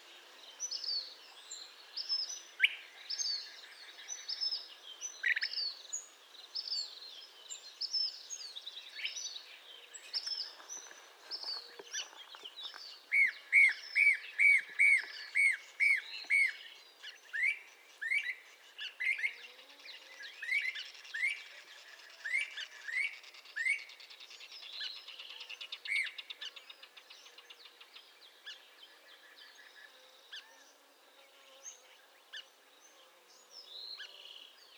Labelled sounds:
Brown-crested Flycatcher (Myiarchus tyrannulus)